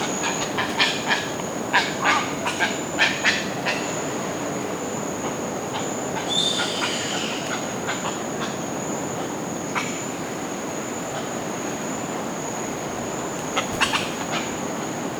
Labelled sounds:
Yellow-crowned Night Heron (Nyctanassa violacea)
- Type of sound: call
- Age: adult
- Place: Bragança, Para, Brazil
- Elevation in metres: 10
- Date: 2023-07-02 06:30